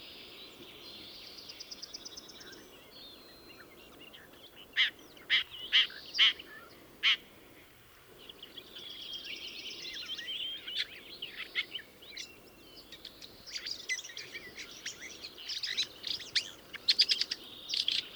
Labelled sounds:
Red-backed Shrike (Lanius collurio)